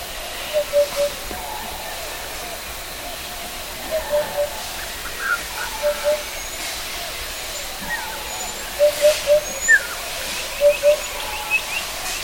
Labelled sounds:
Eurasian Hoopoe (Upupa epops)
- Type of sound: song
- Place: Tmat Boey, Preah Vihear Province, Cambodia
- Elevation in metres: 70
- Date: 2015-02-07 07:30